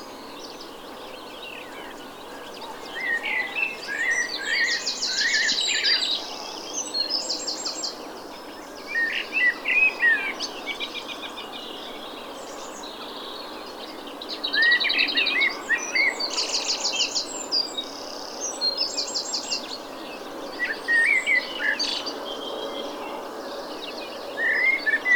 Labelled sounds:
Common Blackbird (Turdus merula)
- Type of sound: song